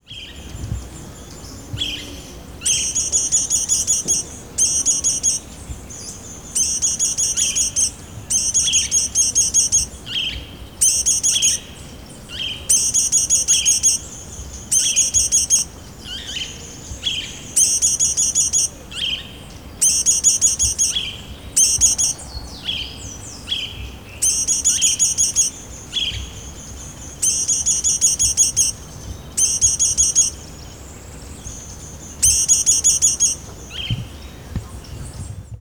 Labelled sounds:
White-throated Hummingbird (Leucochloris albicollis)
- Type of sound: song
- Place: Fazenda Pirahy, Itu, São Paulo, Brazil
- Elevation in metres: 600
- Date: 2019-07-27 06:45